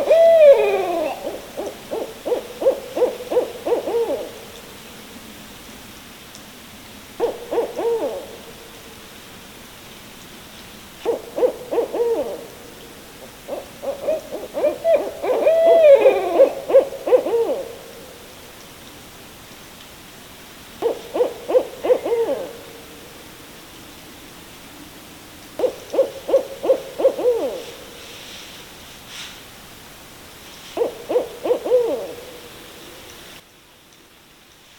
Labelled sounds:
Barred Owl (Strix varia)
- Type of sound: duet